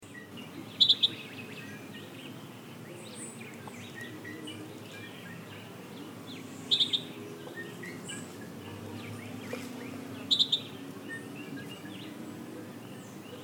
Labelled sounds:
Antillean Euphonia (Chlorophonia musica)
- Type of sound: call, song
- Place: Maricao State Forest, Maricao, Puerto Rico
- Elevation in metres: 750
- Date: 2014-03-09 11:39